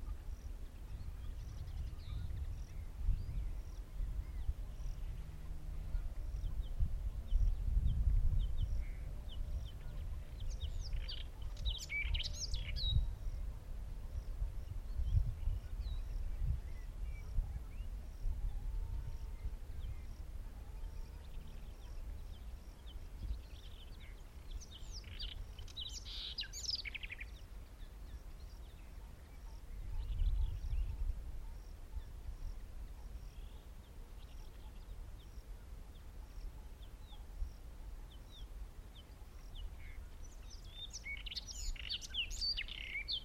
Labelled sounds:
Eastern Black-eared Wheatear (Oenanthe melanoleuca)
- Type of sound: song
- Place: Akpınar Köyü, Başmakçı, Afyonkarahisar, Turkey
- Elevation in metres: 850
- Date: 2018-04-22 12:30